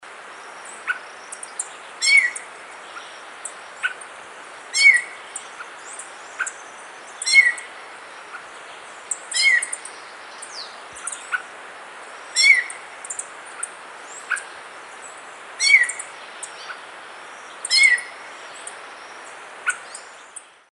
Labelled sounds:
Creamy-bellied Thrush (Turdus amaurochalinus)
- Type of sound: call
- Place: Ubatuba, SP. Corcovado, Brazil
- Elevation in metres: 40
- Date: 1994-11-26
- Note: Edge of humid forest on the foothills of the coastal escarpment. These are calls A and B in our DVD-ROM 'Birds of Brazil'